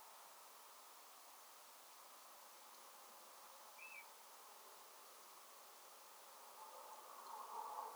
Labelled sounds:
European Golden Plover (Pluvialis apricaria)
- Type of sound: nocturnal flight call
- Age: adult
- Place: Ribble Valley District (near Mellor), Lancashire, England, United Kingdom
- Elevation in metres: 190
- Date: 2024-02-27 04:33